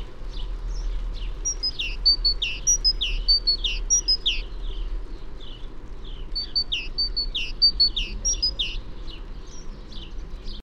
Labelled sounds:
Great Tit (Parus major)
- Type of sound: song